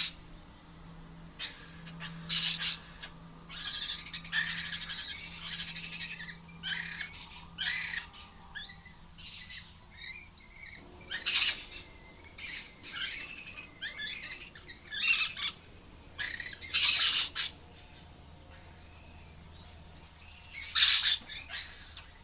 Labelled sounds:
Lesser Kestrel (Falco naumanni)